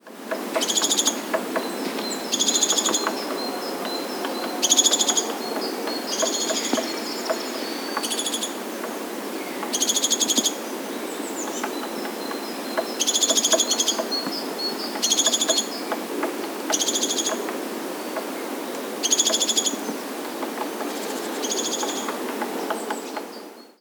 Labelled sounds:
Great Tit (Parus major)
- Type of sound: call, imitation
- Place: Gmina Kobiór, pszczyński, śląskie, Poland
- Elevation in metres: 240
- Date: 2019-02-15 10:30
- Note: Mimicry of Crested Tit? Mixed forest. High pass filter 250 Hz. ZOOM H1